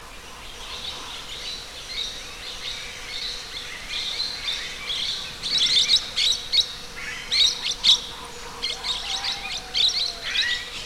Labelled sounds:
Mexican Parrotlet (Forpus cyanopygius)
- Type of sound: call
- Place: La Bajada, Nayarit, Mexico
- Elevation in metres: 50
- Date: 2002-04-01 08:30
- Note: ID certainty 100%. (Archiv. tape 145 side A track 28 seq. A)